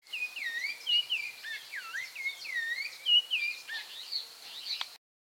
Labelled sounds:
Rufous-bellied Thrush (Turdus rufiventris)
- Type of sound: song
- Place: Belo Oriente, Minas Gerais, Brazil
- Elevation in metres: 260
- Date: 2013-10-01 14:00